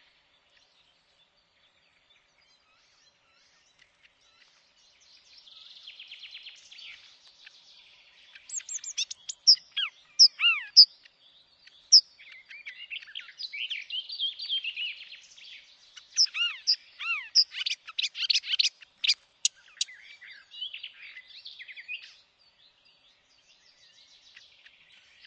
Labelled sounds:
Marsh Warbler (Acrocephalus palustris)
- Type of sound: song